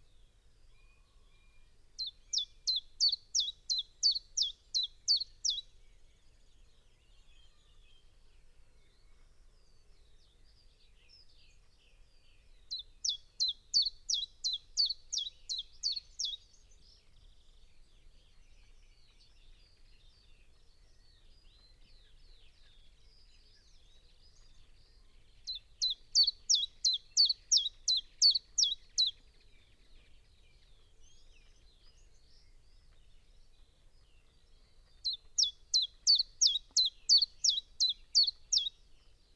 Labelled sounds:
Common Chiffchaff (Phylloscopus collybita)
- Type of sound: song